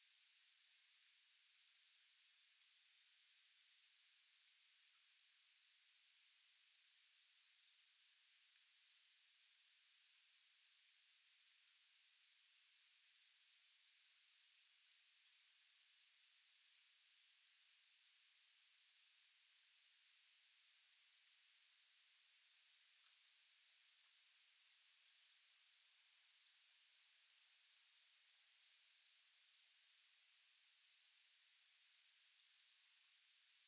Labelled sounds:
Hazel Grouse (Tetrastes bonasia)
- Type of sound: song
- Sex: male, uncertain
- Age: adult
- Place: near Muczne, Bieszczady County, Podkarpackie Voivodeship, Poland
- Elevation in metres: 650
- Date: 2020-03-17 7:10
- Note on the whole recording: whistlings: 0:01, 0:21, 0:41, 1:02